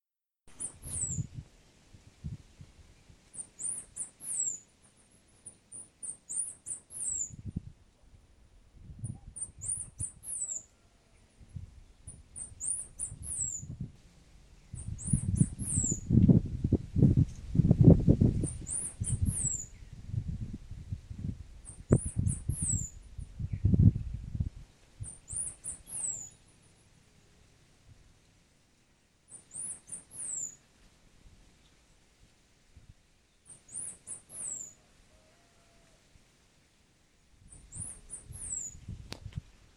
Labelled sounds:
Chestnut-capped Brushfinch (Arremon brunneinucha)
- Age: adult
- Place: Comapa, Veracruz, Veracruz, Mexico
- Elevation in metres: 1100
- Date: 2020-03-29 16:30